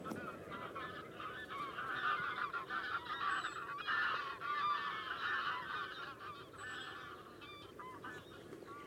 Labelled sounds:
Greylag Goose (Anser anser)
- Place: Breuil-Magné, Charente-Maritime, Nouvelle-Aquitaine, France
- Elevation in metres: 0
- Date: 2020-12-09 10:00